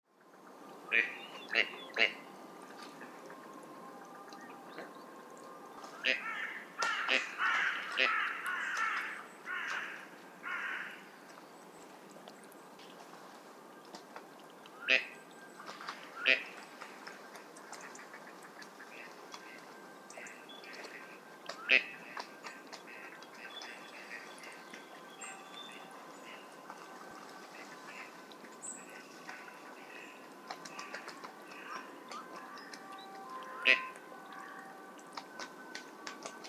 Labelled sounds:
Gadwall (Mareca strepera)
- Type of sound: call, song
- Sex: female, male